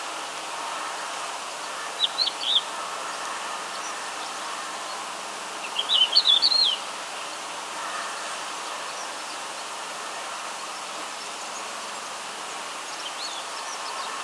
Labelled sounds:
Thekla's Lark (Galerida theklae)
- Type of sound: flight call
- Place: Port-Vendres, Pyrénées-Orientales, Occitanie, France
- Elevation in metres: 50
- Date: 2018-05-20 06:30